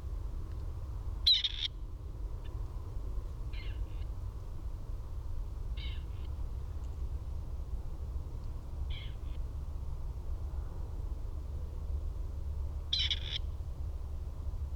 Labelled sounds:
Grey Partridge (Perdix perdix)
- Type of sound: call